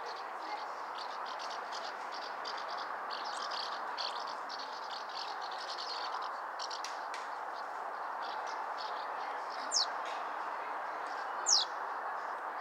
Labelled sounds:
Common House Martin (Delichon urbicum)
- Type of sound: flight call